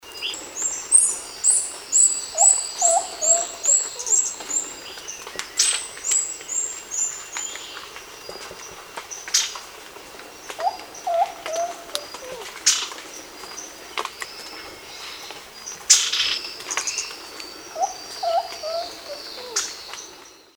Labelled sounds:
Plumbeous Pigeon (Patagioenas plumbea)
- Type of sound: song
- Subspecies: plumbea
- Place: Boa Nova, BA - wet forest, Brazil
- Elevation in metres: 825
- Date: 2002-07-23 07:07